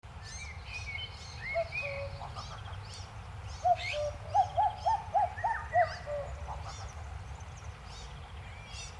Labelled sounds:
Common Cuckoo (Cuculus canorus)
- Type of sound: song
- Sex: male
- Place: río jándula, sierra de andújar, jaén, andalucía, Spain
- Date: 2017-04-19
- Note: Canto y reclamo de un macho excitado. El hábitat consiste en un bosque principalmente constituído por pinos y matorral mediterráneo a baja altitud que flanquea un río con su vegetación riparia